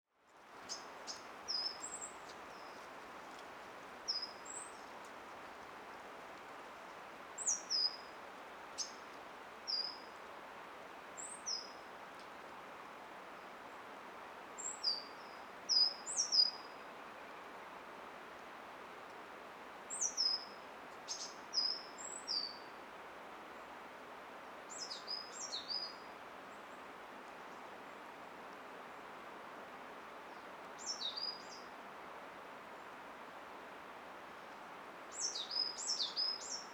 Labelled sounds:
Coal Tit (Periparus ater)
- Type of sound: call, song
- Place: Bagnères-de-Luchon, Haute-Garonne, Occitanie, France
- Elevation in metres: 1500
- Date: 2022-12-18 10:25
- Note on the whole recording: High-pass filtered. ls12 + esm aom5024